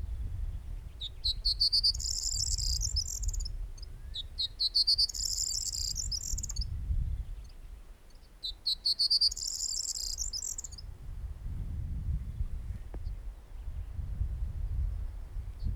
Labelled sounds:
Corn Bunting (Emberiza calandra)
- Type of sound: song